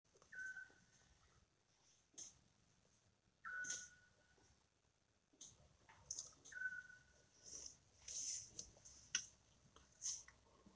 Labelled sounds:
Eurasian Scops Owl (Otus scops)
- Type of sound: call
- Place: Cassano allo Ionio, Provincia di Cosenza, Calabria, Italy
- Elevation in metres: 320
- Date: 2018-04-13 01:48